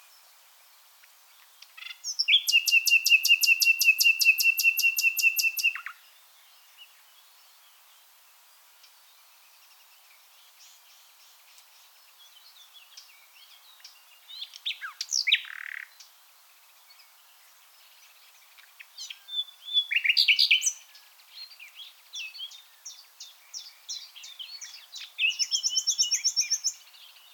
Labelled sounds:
Common Nightingale (Luscinia megarhynchos)
- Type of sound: song
- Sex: male
- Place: Marçay, Vienne, Nouvelle-Aquitaine, France
- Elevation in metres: 140
- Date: 2020-04-15 13:04
- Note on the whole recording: Recorder: Zoom F1 + SGH-6 mic